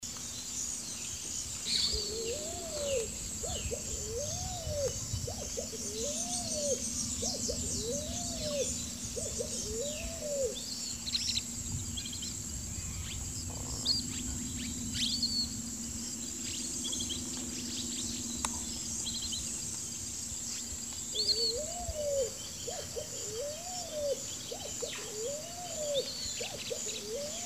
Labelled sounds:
Pale-vented Pigeon (Patagioenas cayennensis)
- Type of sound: song
- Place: Sacha Lodge, Sucumbios, Ecuador
- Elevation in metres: 250
- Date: 2007-02-20 06:25